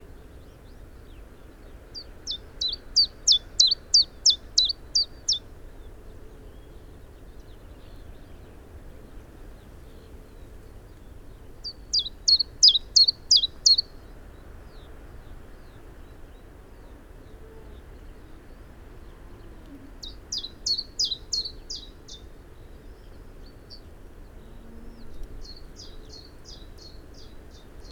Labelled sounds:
Common Chiffchaff (Phylloscopus collybita)
- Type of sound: song
- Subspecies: collybita
- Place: Ryedale District (near West Lutton), North Yorkshire, England, United Kingdom
- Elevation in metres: 100
- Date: 2019-04-09 07:32
- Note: Chiffchaff song ... not filtered ... parabolic ... H5 ... background noise